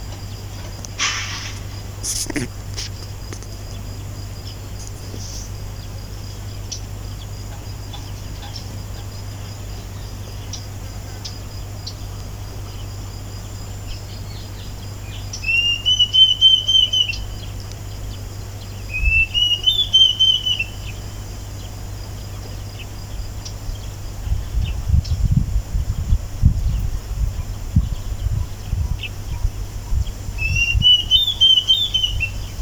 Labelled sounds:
Diederik Cuckoo (Chrysococcyx caprius)